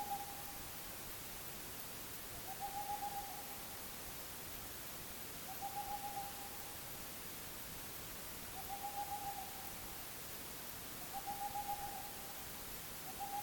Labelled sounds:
Boreal Owl (Aegolius funereus)
- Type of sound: song